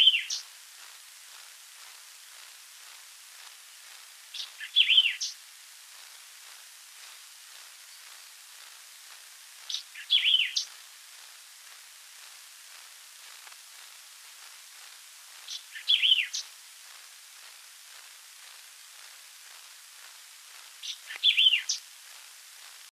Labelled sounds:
White-eyed Vireo (Vireo griseus)
- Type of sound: song